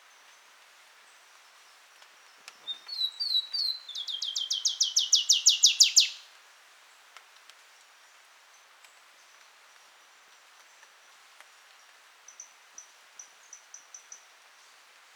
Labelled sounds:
Buff-rumped Warbler (Myiothlypis fulvicauda)
- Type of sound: song